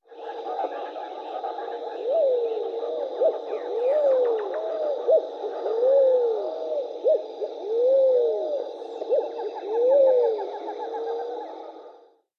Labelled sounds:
Pale-vented Pigeon (Patagioenas cayennensis)
- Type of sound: song
- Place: Quebrada Upaquihua, San Martín, Peru
- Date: 2008-01-02 06:30
- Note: ID certainty 100%. (Archiv. tape 525 side A track 1 seq. C)